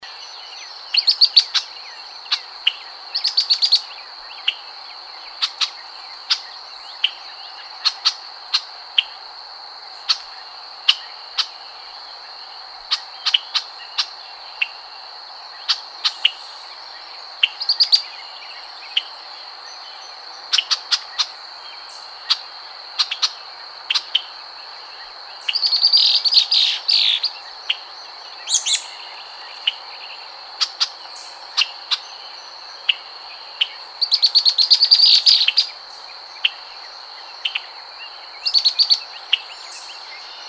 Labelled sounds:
Red-winged Blackbird (Agelaius phoeniceus)
- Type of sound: call, song
- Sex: female, male
- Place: Lower Moreland (near Huntingdon Valley), Montgomery, Pennsylvania, United States
- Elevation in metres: 40
- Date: 2013-06-16 08:00
- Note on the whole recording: hard "tup" calls by males, all other vocalizations female